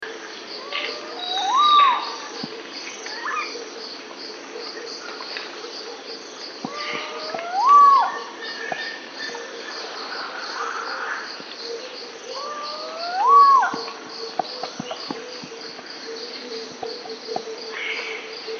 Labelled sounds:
White-crested Hornbill (Horizocerus albocristatus)
- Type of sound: song?
- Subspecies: macrourus
- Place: Bobiri Butterfly Reserve, Ghana
- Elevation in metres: 240
- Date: 2016-04-15